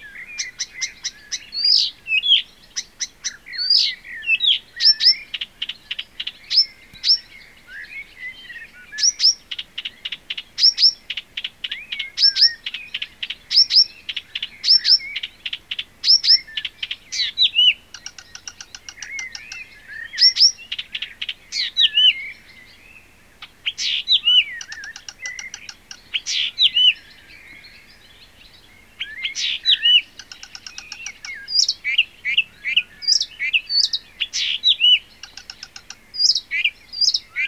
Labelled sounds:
Blyth's Reed Warbler (Acrocephalus dumetorum)
- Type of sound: song